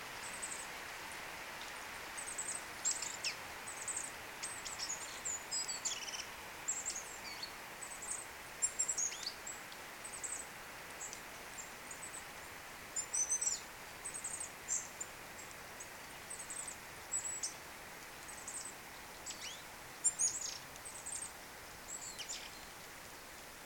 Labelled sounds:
Goldcrest (Regulus regulus)